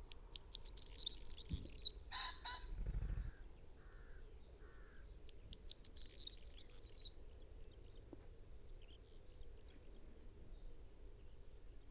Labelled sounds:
Corn Bunting (Emberiza calandra)
- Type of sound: song